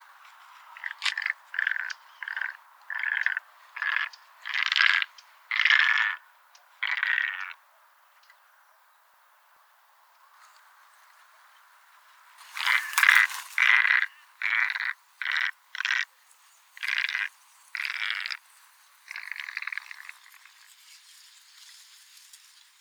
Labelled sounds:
Great Egret (Ardea alba)
- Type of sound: flight call
- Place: Diaccia Botrona marsh, Castiglione della Pescaia, Italy
- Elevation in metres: 0
- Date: 2012-01-17 11:00
- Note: Bird flushed from a reedbed in a marsh